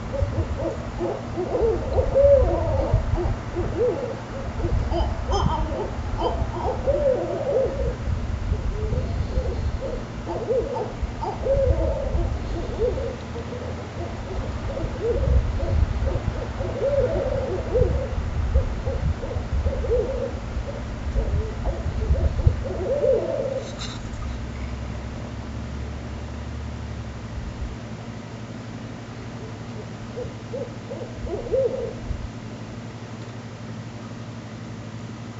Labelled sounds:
Barred Owl (Strix varia)
- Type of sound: begging call, call
- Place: Heiskell, Anderson County, Tennessee, United States
- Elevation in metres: 300
- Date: 2016-03-21 02:00